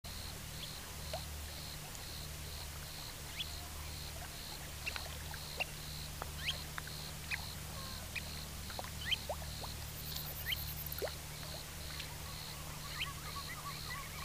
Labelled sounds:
Kentish Plover (Charadrius alexandrinus)
- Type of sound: call
- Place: salinas de bonanza, sanlúcar de barrameda, cádiz, andalucía, Spain
- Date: 2016-06-18
- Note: Grabado en el muro de división de tablas de salina con algo de hierba